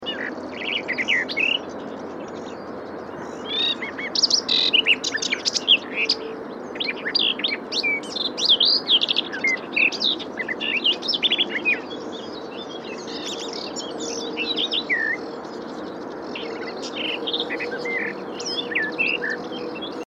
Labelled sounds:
Garden Warbler (Sylvia borin)
- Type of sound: song
- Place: Rainham Marshes RSPB Nature Reserve (landfill) Essex, England, United Kingdom
- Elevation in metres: 0
- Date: 2017-05-27 07:30